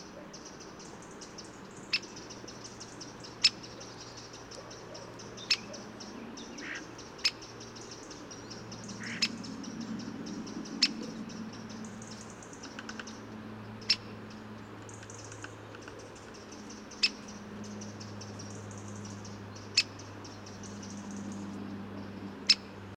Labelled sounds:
Great Spotted Woodpecker (Dendrocopos major)
- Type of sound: call